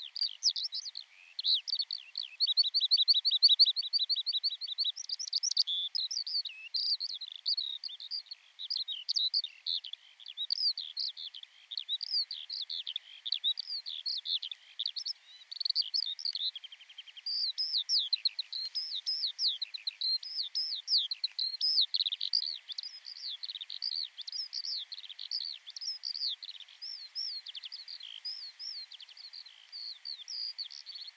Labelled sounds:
Eurasian Skylark (Alauda arvensis)
- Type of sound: song